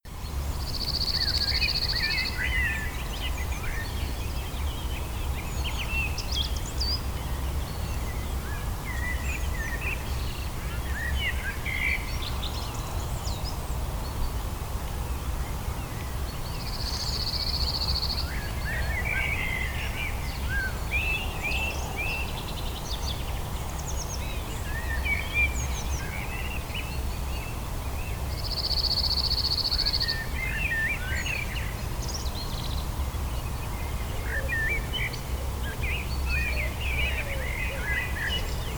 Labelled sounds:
Cirl Bunting (Emberiza cirlus)
- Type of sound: song
- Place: Le Paray, Thoiry, Ain, France
- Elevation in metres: 650
- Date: 2013-06-21 06:30